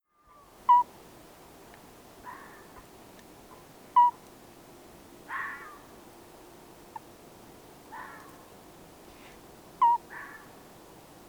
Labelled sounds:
Midwife Toad (Alytes obstetricans)
- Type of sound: advertisement call
- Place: Hostun, Drôme, Auvergne-Rhône-Alpes, France
- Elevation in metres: 320
- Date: 2015-04-07 22:00
- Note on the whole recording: Alytes obstetricans